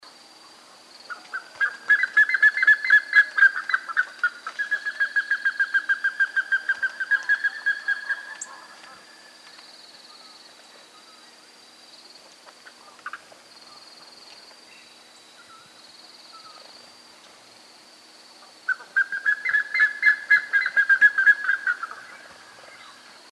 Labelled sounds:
Plumbeous Ibis (Theristicus caerulescens)
- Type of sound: call, duet
- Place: Rio Pixaim, Poconé, Mato Grosso, Brazil
- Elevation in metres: 110
- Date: 2007-07-10 8:11